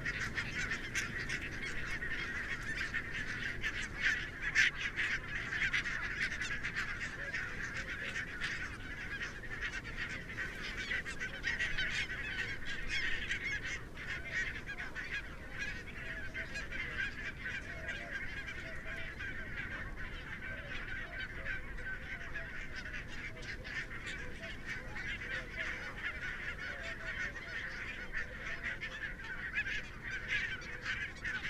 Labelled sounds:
Barnacle Goose (Branta leucopsis)